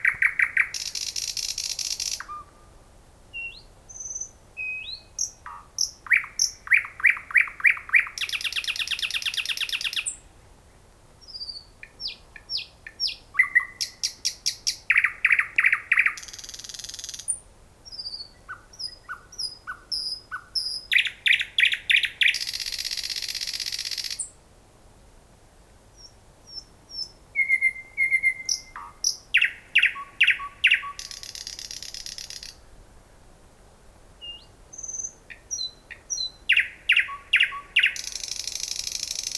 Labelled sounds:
Thrush Nightingale (Luscinia luscinia)
- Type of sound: song
- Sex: male
- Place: Rördammen, Öckerö, Västra Götaland County, Sweden
- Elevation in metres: 0
- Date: 2014-05-13 23:05